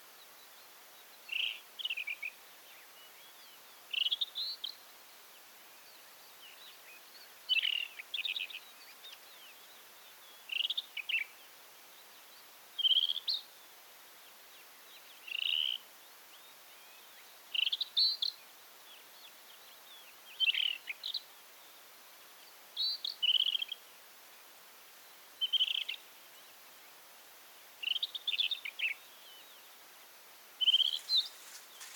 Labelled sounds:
Rufous-tailed Scrub Robin (Cercotrichas galactotes)
- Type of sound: song